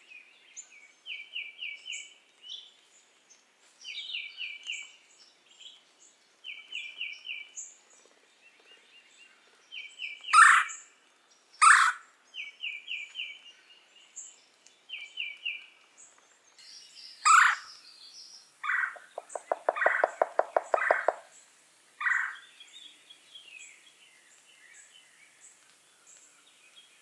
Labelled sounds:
Red-bellied Woodpecker (Melanerpes carolinus)
- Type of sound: call